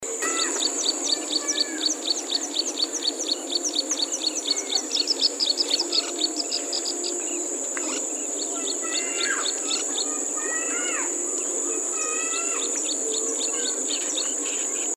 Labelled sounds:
Plain Prinia (Prinia inornata)
- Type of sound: call, song
- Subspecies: herberti
- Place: Phnom Krom Marsh, nr Siem Reap, Cambodia
- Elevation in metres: 10
- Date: 2013-03-13 06:30